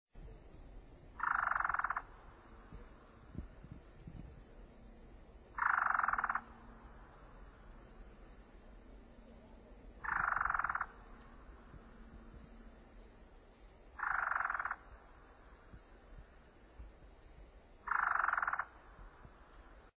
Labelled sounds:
Surucua Trogon (Trogon surrucura)
- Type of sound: call
- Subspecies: aurantius
- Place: Itatiaia, Rio de Janeiro, Brazil
- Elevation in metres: 750
- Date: 2000-07-20 09:30